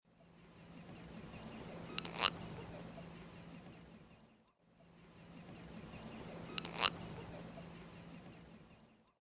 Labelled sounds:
Snail Kite (Rostrhamus sociabilis)
- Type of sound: flight call
- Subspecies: sociabilis
- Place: Manabí: La Segua marsh (Chone lakes), Ecuador
- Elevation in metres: 20